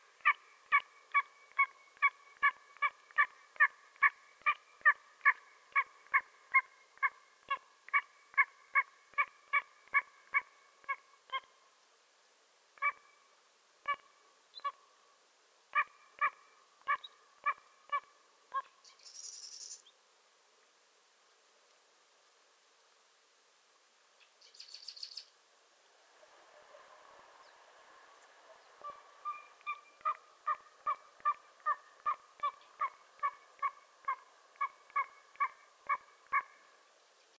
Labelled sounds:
Pied-billed Grebe (Podilymbus podiceps)
- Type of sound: alarm call